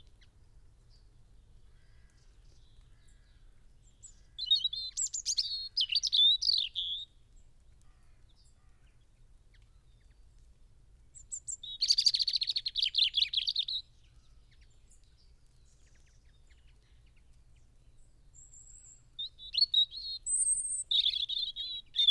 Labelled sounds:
European Robin (Erithacus rubecula)
- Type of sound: song